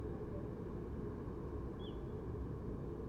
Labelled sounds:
Little Ringed Plover (Charadrius dubius)
- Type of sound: nocturnal flight call
- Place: Kreisfreie Stadt Augsburg (near Augsburg), Schwaben, Bayern, Germany
- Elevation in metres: 480
- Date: 2024-03-15 01:13
- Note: Noise reduction 12dB